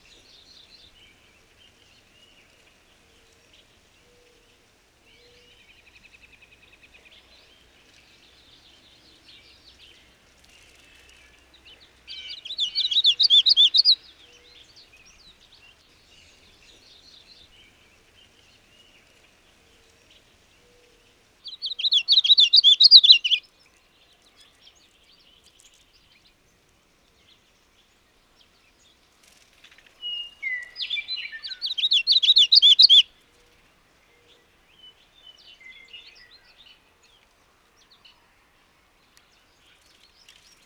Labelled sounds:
Painted Whitestart (Myioborus pictus)
- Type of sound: song